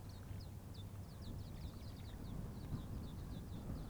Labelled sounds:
Lapland Longspur (Calcarius lapponicus)
- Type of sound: flight call
- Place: Roz-sur-Couesnon, Ille-et-Vilaine, Bretagne, France
- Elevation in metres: 10
- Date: 2020-12-17 15:00
- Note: Calls in a group of 12 Lapland bunting